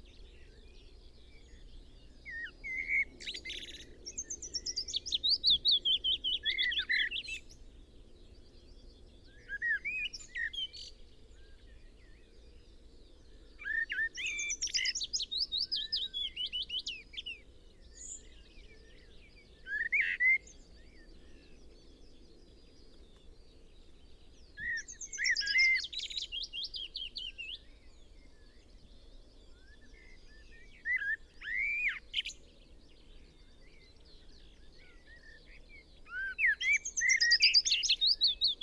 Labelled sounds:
Willow Warbler (Phylloscopus trochilus)
- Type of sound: song